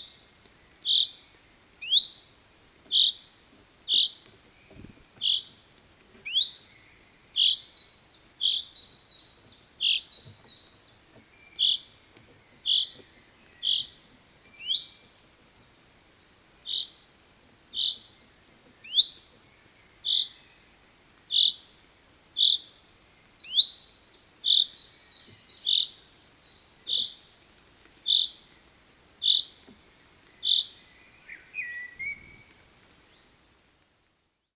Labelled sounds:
Common Chaffinch (Fringilla coelebs)
- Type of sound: call